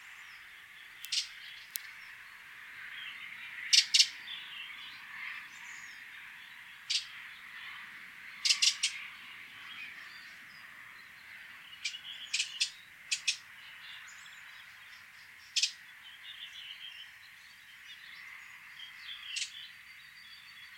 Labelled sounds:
Redwing (Turdus iliacus)
- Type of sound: alarm call